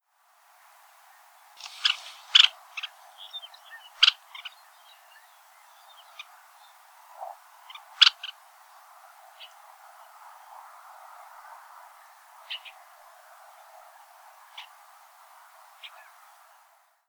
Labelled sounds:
Red-necked Phalarope (Phalaropus lobatus)
- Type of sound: call
- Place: St. Paul Island, Alaska, United States
- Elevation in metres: 0
- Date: 2012-06-05 20:10